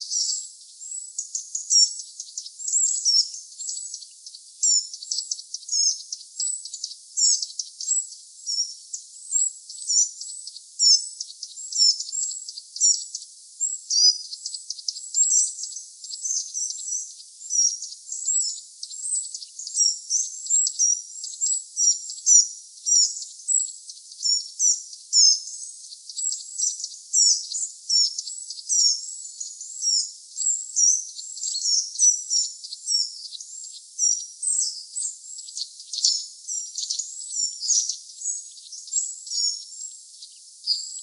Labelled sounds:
Coal Tit (Periparus ater)
- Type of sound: alarm call
- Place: Augsburg, Siebentischwald, (ObgaWe), Germany
- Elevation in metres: 500
- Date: 2013-10-28 09:30
- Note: recorded in mixed forest -- similar recording XC98221 at the begin also alarm call